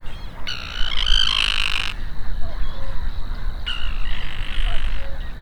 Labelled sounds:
Common Tern (Sterna hirundo)
- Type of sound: flight call
- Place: Landkreis Vorpommern-Greifswald (near Murchin), Mecklenburg-Vorpommern, Germany
- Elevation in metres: 0
- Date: 2022-06-07 06:00